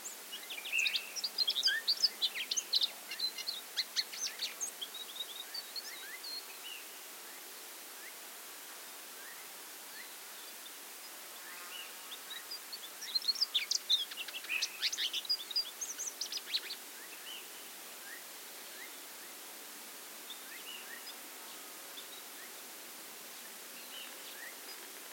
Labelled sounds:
Lawrence's Goldfinch (Spinus lawrencei)